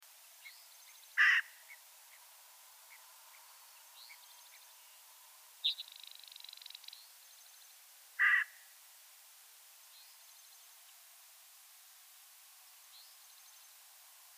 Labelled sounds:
Scaled Quail (Callipepla squamata)
- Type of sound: call, song
- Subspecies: pallida
- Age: adult
- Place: Whitewater Draw WA, near McNeal, Cochise Co, Arizona, United States
- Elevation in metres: 1200
- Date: 2020-04-01 06:06
- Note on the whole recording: widely spaced advertising songs and call series around sunrise; individual no 2 recorded this morning